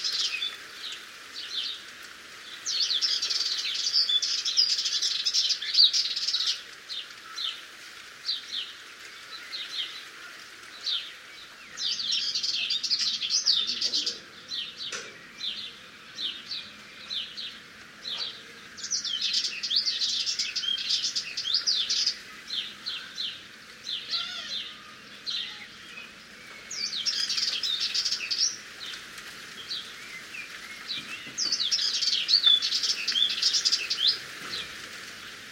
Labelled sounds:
Sardinian Warbler (Curruca melanocephala)
- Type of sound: song